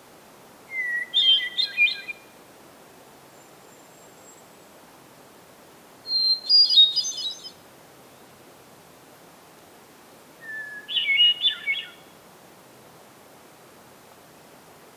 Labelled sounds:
Hermit Thrush (Catharus guttatus)
- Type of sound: song